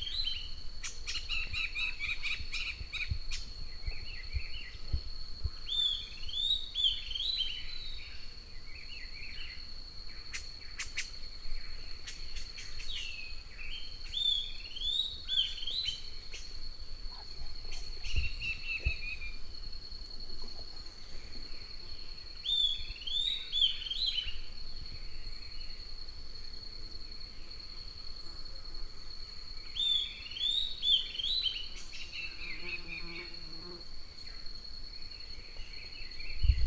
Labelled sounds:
Southern Antpipit (Corythopis delalandi)
- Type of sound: song